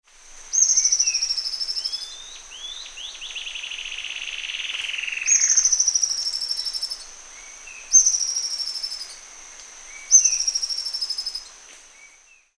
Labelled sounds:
Ornate Stipplethroat (Epinecrophylla ornata)
- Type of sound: canto
- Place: Reserva Florestal Humaitá, Brazil
- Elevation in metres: 180
- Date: 2018-07-19 11:20